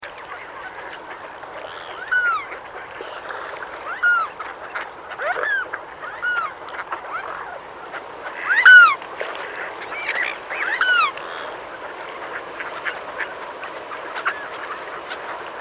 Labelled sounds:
Mute Swan (Cygnus olor)
- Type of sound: song
- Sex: male
- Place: Middle Vistula, Tarchomin, Warsaw, Poland
- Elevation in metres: 70
- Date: 2012-12-20 12:00
- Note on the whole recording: Call connected with first day and maybe hours of grouping adult bird in the winter and stimulated to "heart" displays and mating birds -so very intensive for this kind of voice - 37 birds